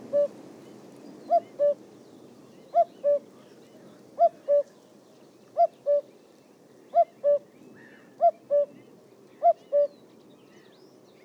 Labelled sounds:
Common Cuckoo (Cuculus canorus)
- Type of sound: song